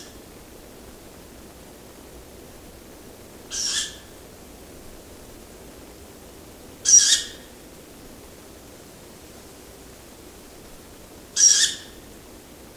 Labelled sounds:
Tawny Owl (Strix aluco)
- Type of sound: begging call